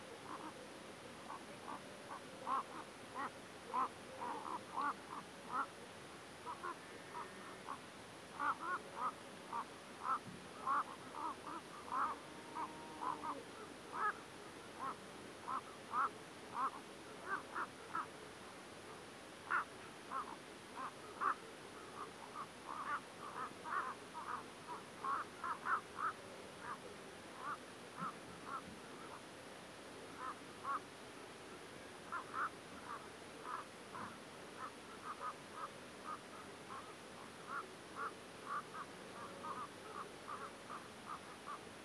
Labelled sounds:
Northern Raven (Corvus corax)